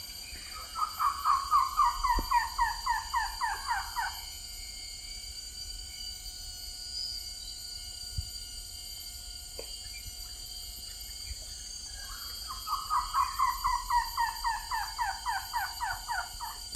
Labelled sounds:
Diard's Trogon (Harpactes diardii)
- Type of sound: song
- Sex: male
- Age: adult
- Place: Lenggor, Mersing District (near Kahang), Johor, Malaysia
- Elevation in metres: 60
- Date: 2022-05-15 09:47